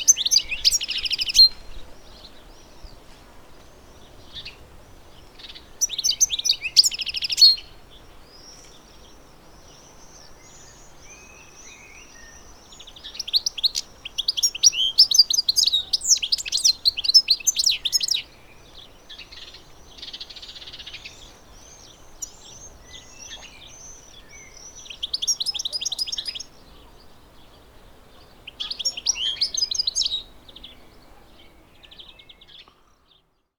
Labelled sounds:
European Goldfinch (Carduelis carduelis)
- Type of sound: song